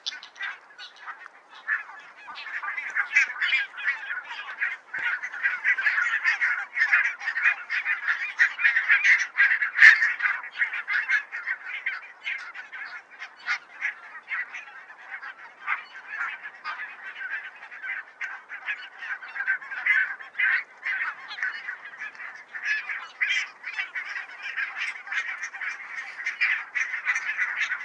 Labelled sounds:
Barnacle Goose (Branta leucopsis)